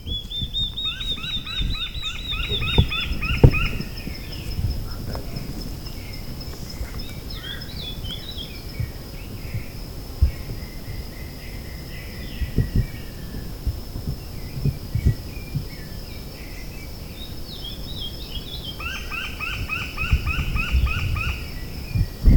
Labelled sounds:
Helmeted Woodpecker (Celeus galeatus)
- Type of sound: song
- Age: adult
- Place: Complejo Don Rodolfo, departamento Candelaria, Misiones, Argentina
- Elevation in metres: 260
- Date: 2020-10-31 09:30